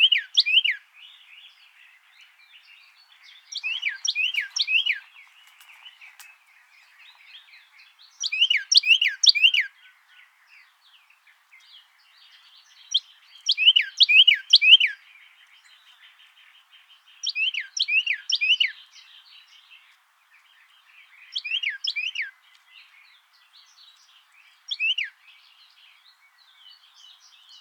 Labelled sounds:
Carolina Wren (Thryothorus ludovicianus)
- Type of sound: song